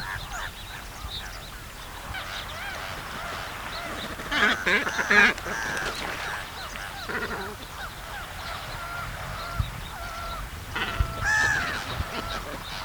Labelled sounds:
Great Cormorant (Phalacrocorax carbo)
- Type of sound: call